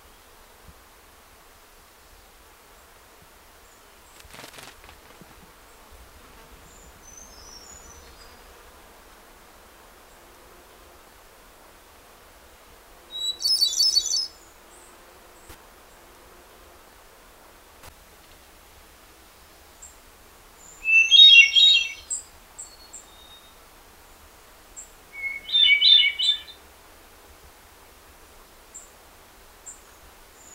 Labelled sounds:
Hermit Thrush (Catharus guttatus)
- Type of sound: song